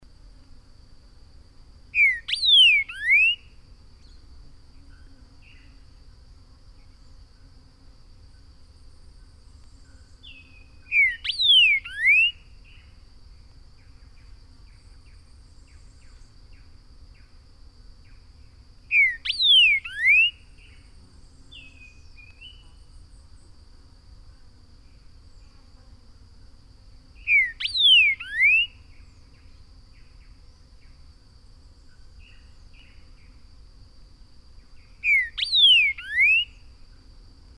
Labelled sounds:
Green-winged Saltator (Saltator similis)
- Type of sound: song
- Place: Reserva Volta Velha, Itapoá, SC, Brazil
- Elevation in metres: 0
- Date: 2002-08-30 09:05
- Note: restinga forest edge - same bird as in XC84677